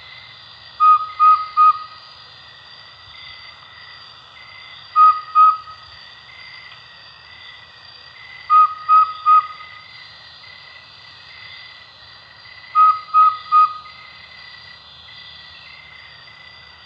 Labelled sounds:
East Brazilian Pygmy Owl (Glaucidium minutissimum)
- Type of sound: song